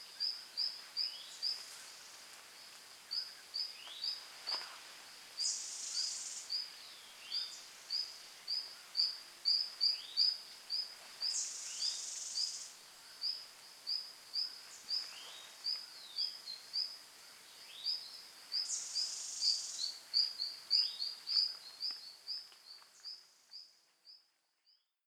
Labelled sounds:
Cinnamon Flycatcher (Pyrrhomyias cinnamomeus)
- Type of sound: song